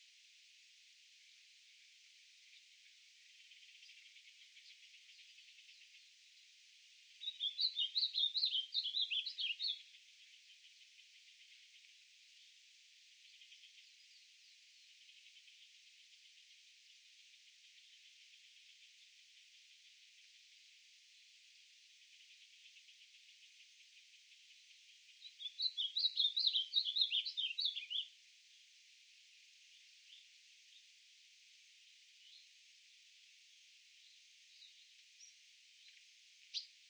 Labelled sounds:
Ultramarine Grosbeak (Cyanoloxia brissonii)
- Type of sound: song